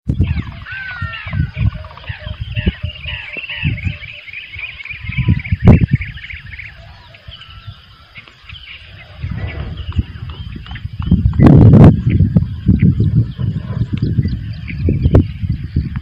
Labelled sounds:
Brown-crowned Tchagra (Tchagra australis)
- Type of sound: call, song
- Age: adult
- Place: Mandegee farm, oloitoktok, Kenya
- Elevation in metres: 1500
- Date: 2020-10-27 7:06
- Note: several birds chasing each others while others are heard displaying in the nearby bushes